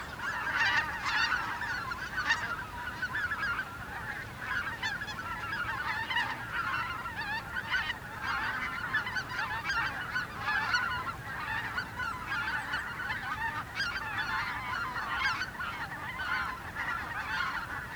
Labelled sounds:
Greater White-fronted Goose (Anser albifrons)
- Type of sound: flight call